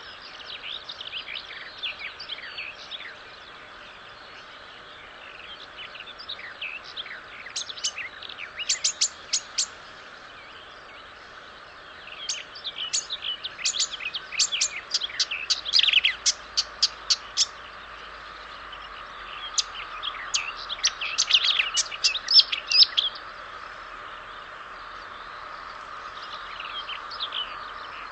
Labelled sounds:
Marsh Warbler (Acrocephalus palustris)
- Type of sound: song